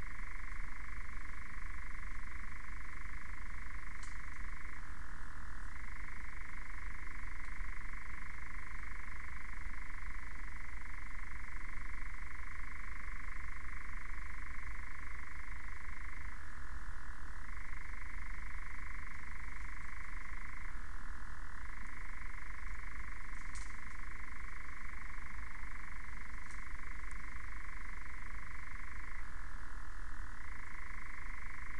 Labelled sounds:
European Nightjar (Caprimulgus europaeus)